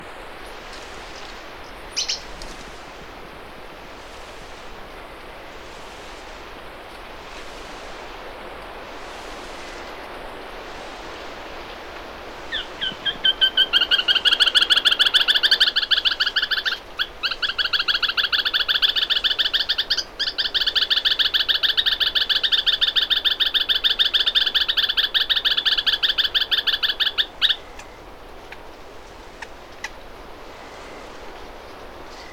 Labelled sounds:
Merida Tapaculo (Scytalopus meridanus)
- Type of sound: call
- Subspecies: fuscicauda
- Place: Dinira National Park, Lara, Venezuela
- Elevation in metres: 2400
- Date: 1997-12-27 17:00
- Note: ID certainty 100%. (Archiv. tape 62 side A track 33 seq. B)